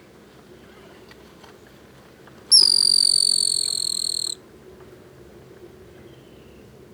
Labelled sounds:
Plain Inezia (Inezia inornata)
- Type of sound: song
- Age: adult
- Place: Porto Murtinho, Mato Grosso do Sul, Brazil
- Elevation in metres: 120
- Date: 2023-11-18 16:30